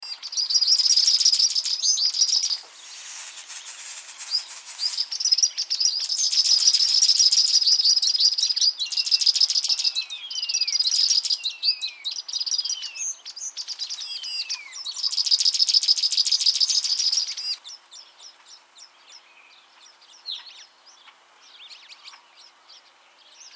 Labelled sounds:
Southern Red Bishop (Euplectes orix)
- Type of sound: song
- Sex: male
- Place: Onseepkans, Northern Cape, South Africa
- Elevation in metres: 380
- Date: 2019-10-26 08:10
- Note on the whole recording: Three males responding to a female near their nests